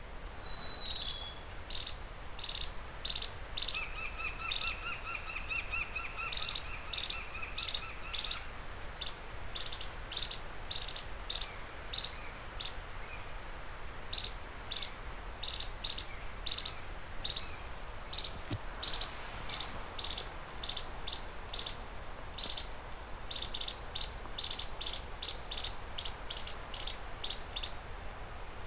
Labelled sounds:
Olive Spinetail (Cranioleuca obsoleta)
- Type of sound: call
- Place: Aparados da Serra, Rio Grande do Sul, Brazil
- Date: 2005-08-06 09:30
- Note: ID certainty 100%. (Archiv. tape 381 side B track 10 seq. A)